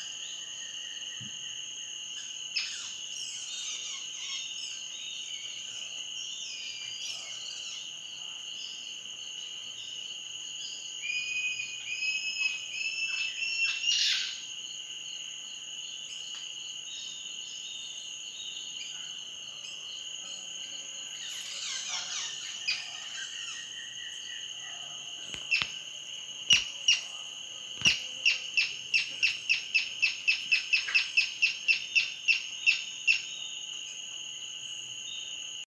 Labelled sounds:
Blue-necked Jacamar (Galbula cyanicollis)
- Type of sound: song